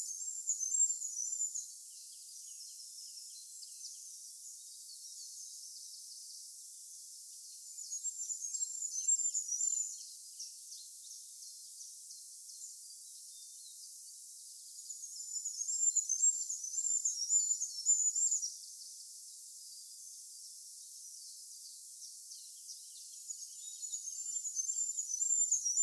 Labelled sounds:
Goldcrest (Regulus regulus)
- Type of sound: song
- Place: Augsburg, Augsburger Stadtwald, Haunstetter Geräumt -dohei, Germany
- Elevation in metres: 500
- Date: 2016-06-24 06:30